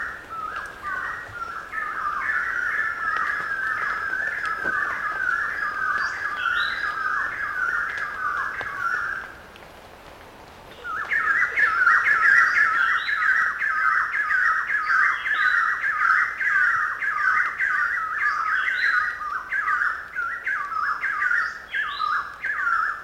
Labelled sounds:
Chestnut Wood Quail (Odontophorus hyperythrus)
- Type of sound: song